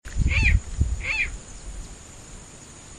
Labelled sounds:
Spotted Rail (Pardirallus maculatus)
- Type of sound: song
- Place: Banhado do Maçarico, Rio Grande, Rio Grande do Sul, Brazil
- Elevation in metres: 6
- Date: 2011-12-17 14:00
- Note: After playback; in bulrush-sawgrass marsh